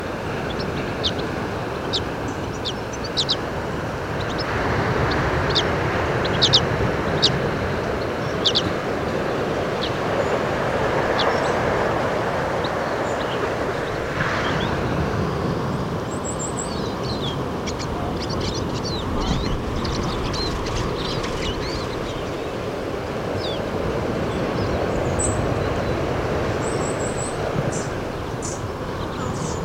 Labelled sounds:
Lesser Redpoll (Acanthis cabaret)
- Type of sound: flight call
- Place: Ireland (near Tara Hill), Wexford, County Wexford, Ireland
- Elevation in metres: 240
- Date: 2021-10-29 09:00